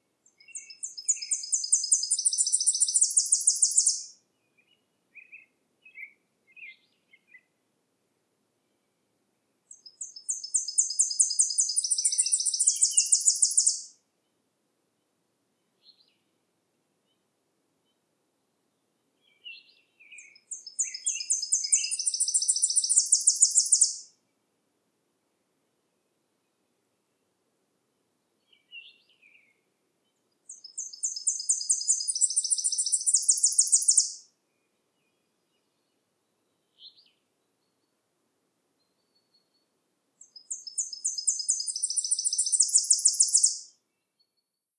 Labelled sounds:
Tennessee Warbler (Leiothlypis peregrina)
- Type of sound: song